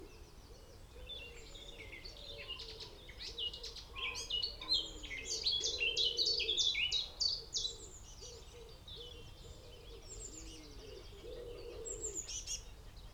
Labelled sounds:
Eurasian Blackcap (Sylvia atricapilla)
- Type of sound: song
- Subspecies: atricapilla
- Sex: male
- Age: adult
- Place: Ryedale District (near West Lutton), North Yorkshire, England, United Kingdom
- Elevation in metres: 100
- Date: 2021-04-29 06:52
- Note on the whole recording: Blackcap song ... pre-amped minijack mics in SASS to Olympus LS 12 ... unattended extended unedited recording ... background noise